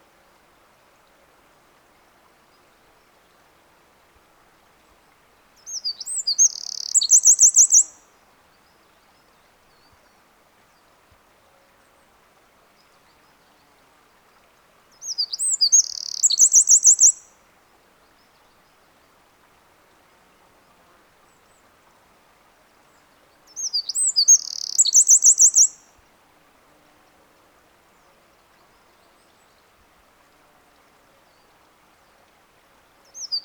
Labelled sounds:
Eurasian Wren (Troglodytes troglodytes)
- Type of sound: song